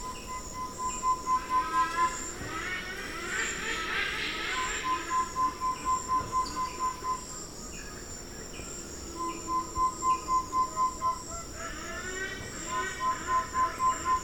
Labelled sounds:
White-spotted Flufftail (Sarothrura pulchra)
- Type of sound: alarm call, song
- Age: adult
- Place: Zika Forest (near Kisubi), Wakiso, Central Region, Uganda
- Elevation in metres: 1100
- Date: 2005-11-26 10:00
- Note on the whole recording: No modification. Edge of forest and swamp. Two birds were calling,the sharp calls are probably alarm or excitement calls due to the playback before